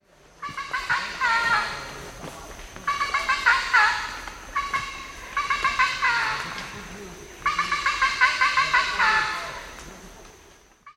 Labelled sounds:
Red-throated Caracara (Ibycter americanus)
- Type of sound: song
- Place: Rio Grande forest reserve, Bolívar, Venezuela
- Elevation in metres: 160
- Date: 2015-02-10 00:00